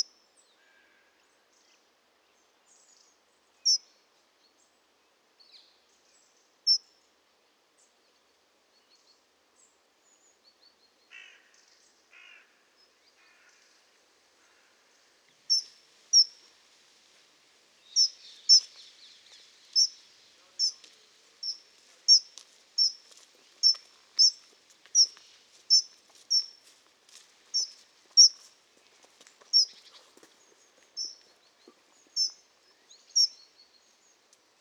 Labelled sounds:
Dunnock (Prunella modularis)
- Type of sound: call